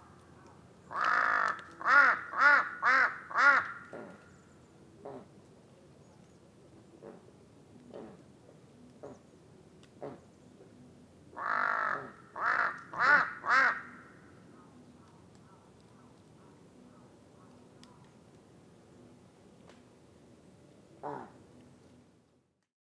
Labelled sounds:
Large-billed Crow (Corvus macrorhynchos)
- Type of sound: call